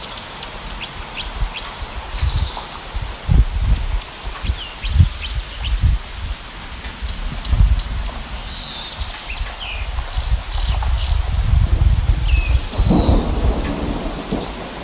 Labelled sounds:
Red Crossbill (Loxia curvirostra)
- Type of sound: song
- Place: San Simon, Cochise County, Arizona, United States
- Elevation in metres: 2300
- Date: 2017-07-26 10:30
- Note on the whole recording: Amplification and high pass filter used in Audacity